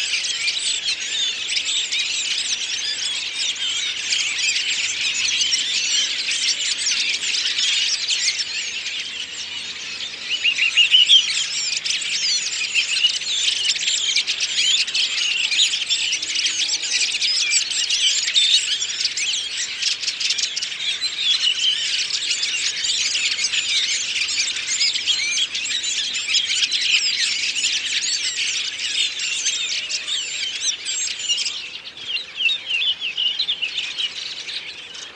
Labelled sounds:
Redwing (Turdus iliacus)